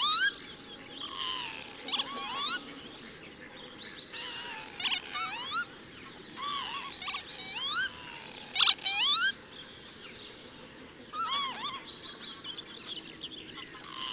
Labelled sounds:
Northern Lapwing (Vanellus vanellus)
- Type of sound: song